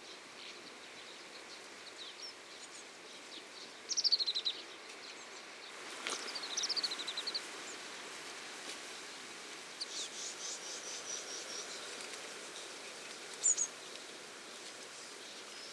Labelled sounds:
Azure Tit (Cyanistes cyanus)